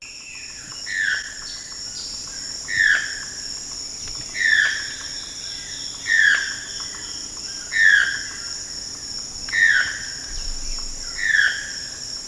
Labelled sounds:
Channel-billed Toucan (Ramphastos vitellinus)
- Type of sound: call
- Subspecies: culminatus
- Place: PNN Chiribiquete, Solano, Caquetá, Colombia
- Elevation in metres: 350
- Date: 2001-02-01